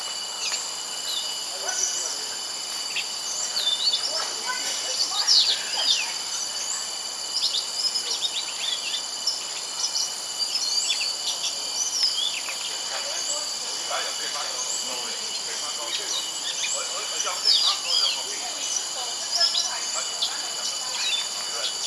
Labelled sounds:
Brown-streaked Flycatcher (Muscicapa williamsoni)
- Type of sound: subsong
- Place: Bukit Timah Nature Reserve, Singapore
- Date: 2021-09-09 08:38